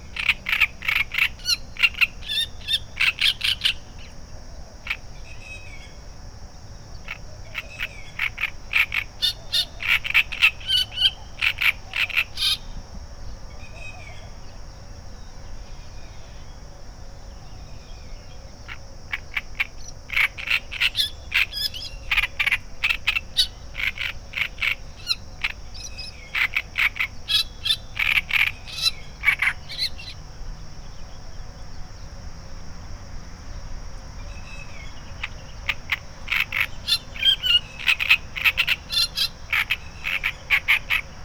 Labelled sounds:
Great Reed Warbler (Acrocephalus arundinaceus)
- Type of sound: song